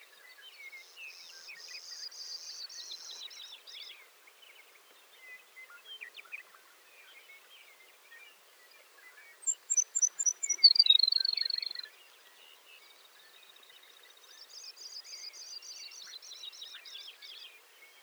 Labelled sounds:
Baird's Sparrow (Centronyx bairdii)
- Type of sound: song